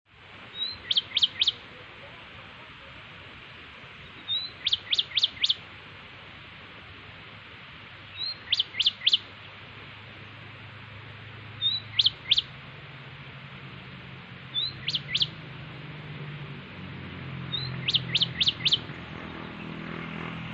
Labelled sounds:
Cinnamon Bracken Warbler (Bradypterus cinnamomeus)
- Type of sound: song
- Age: adult
- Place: Rongai, Rombo, Kilimanjaro Region, Tanzania
- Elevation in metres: 2000
- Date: 2021-03-07 11:49
- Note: bird moving in between low branches in thick bushes at the edge of the naromuru stream